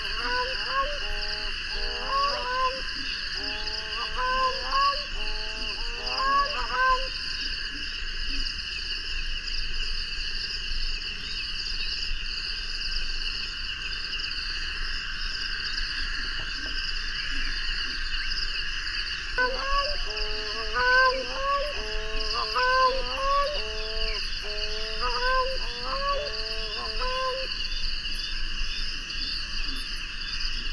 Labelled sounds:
Grey Crowned Crane (Balearica regulorum)
- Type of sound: call